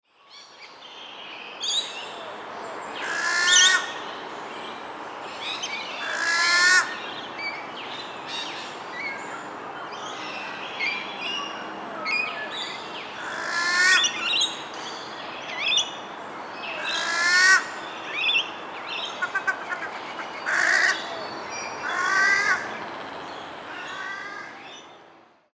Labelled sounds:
Maned Duck (Chenonetta jubata)
- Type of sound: call
- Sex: female
- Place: Ivanhoe, Banyule City, Victoria, Australia
- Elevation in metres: 10
- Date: 2019-09-15 08:30